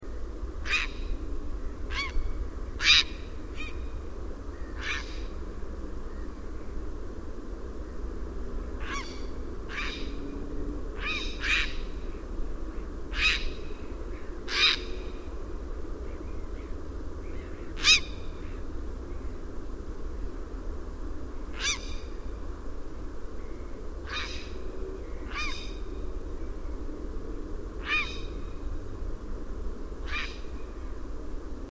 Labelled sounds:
Grey Heron (Ardea cinerea)
- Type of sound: flight call
- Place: Hengistbury Head, Christchurch, United Kingdom
- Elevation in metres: 36
- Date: 2009-05-28 21:45